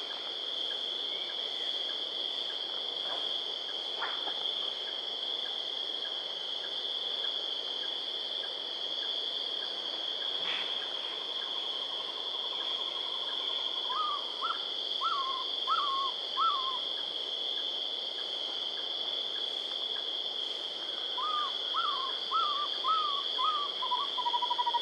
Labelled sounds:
Asian Barred Owlet (Glaucidium cuculoides)
- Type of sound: song